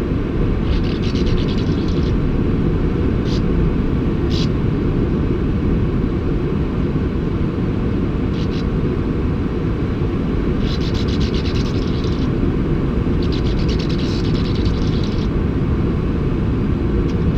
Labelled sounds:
Sand Martin (Riparia riparia)